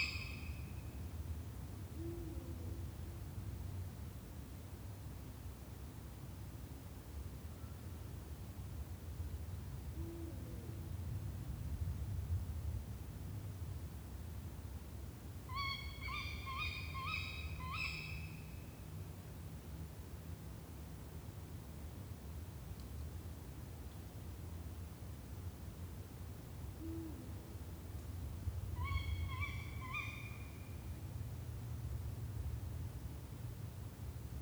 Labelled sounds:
Tawny Owl (Strix aluco)
- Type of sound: alarm call